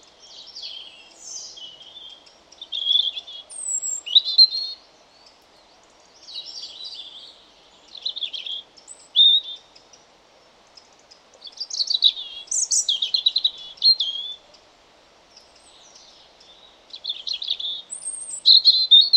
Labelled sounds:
European Robin (Erithacus rubecula)
- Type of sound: song